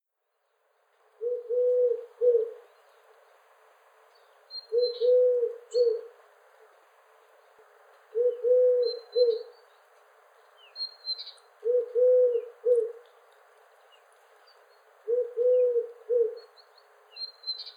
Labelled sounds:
Eurasian Collared Dove (Streptopelia decaocto)
- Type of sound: song
- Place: Essen-Werden, Nordrhein-Westfalen, Germany
- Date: 2014-12-29 11:56